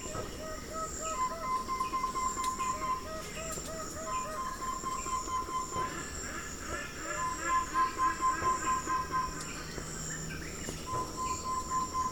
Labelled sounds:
White-spotted Flufftail (Sarothrura pulchra)